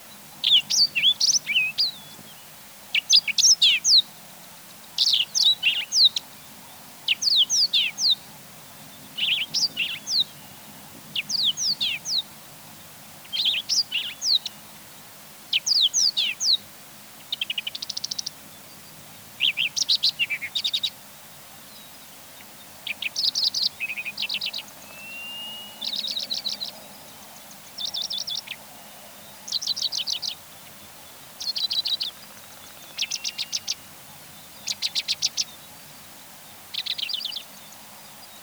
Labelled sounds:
Melodious Lark (Mirafra cheniana)
- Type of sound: song